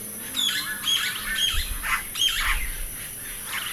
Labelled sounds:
Boat-billed Flycatcher (Megarynchus pitangua)
- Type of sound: call
- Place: PP Urugua-i, Misiones, Argentina
- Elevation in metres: 320
- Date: 2018-12-01 11:30
- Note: Zona de Acampe - Uruzú